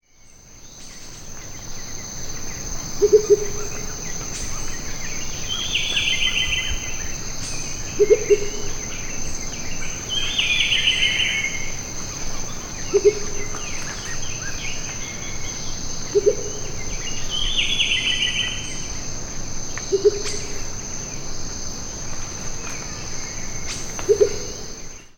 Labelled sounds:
Black-faced Coucal (Centropus melanops)
- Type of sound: call
- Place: PICOP, Philippines
- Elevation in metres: 150